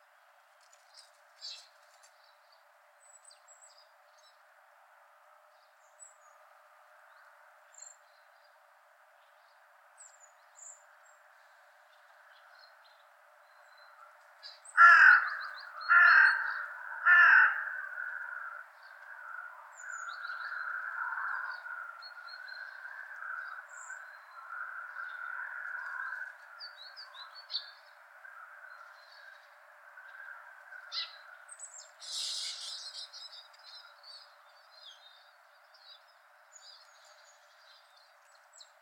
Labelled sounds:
Carrion Crow (Corvus corone)
- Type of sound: call